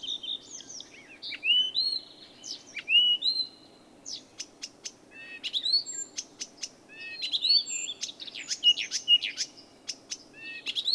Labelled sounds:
Blyth's Reed Warbler (Acrocephalus dumetorum)